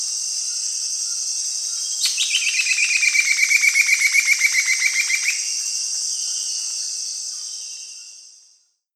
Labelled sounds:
Black-banded Woodcreeper (Dendrocolaptes picumnus)
- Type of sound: call
- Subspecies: validus
- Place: Sani Lodge, Sucumbíos, Ecuador
- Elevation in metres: 240
- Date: 2019-05-22 17:00